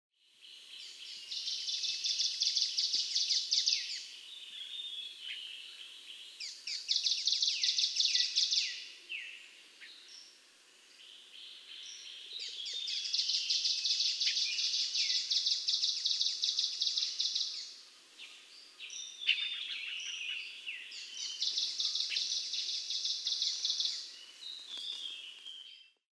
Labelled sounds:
Chapin's Apalis (Apalis chapini)